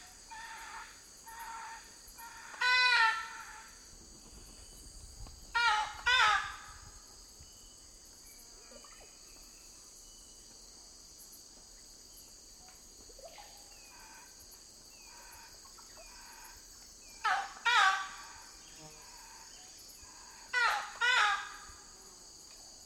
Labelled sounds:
Red-throated Caracara (Ibycter americanus)
- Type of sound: call